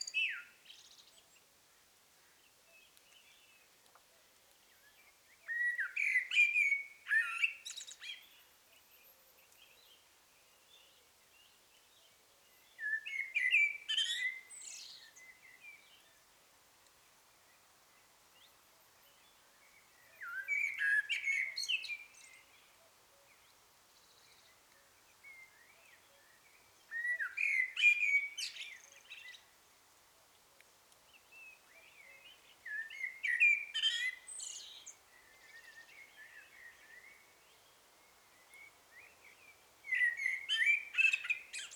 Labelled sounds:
Common Blackbird (Turdus merula)
- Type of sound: song